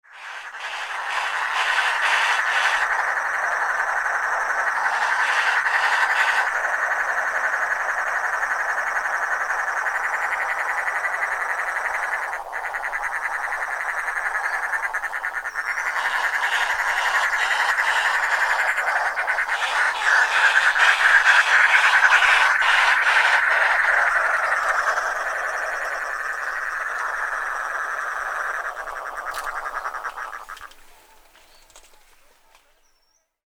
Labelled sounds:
Greater Ani (Crotophaga major)
- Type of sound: canto
- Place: Hotel Pedra dos Ventos, Brazil
- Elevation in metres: 215
- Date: 2019-03-24 14:45
- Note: 5 indivíduos visualizados